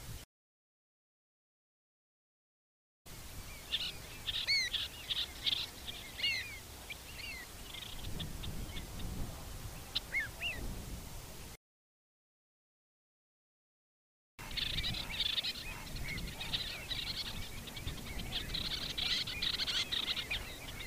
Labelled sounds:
Little Tern (Sternula albifrons)